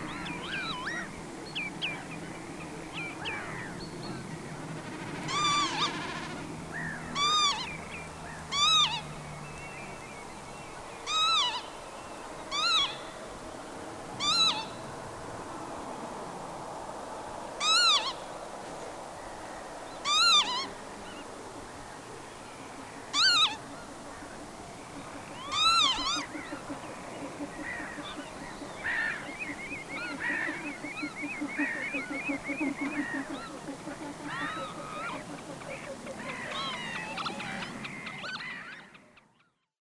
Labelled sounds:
Northern Lapwing (Vanellus vanellus)
- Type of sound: flight call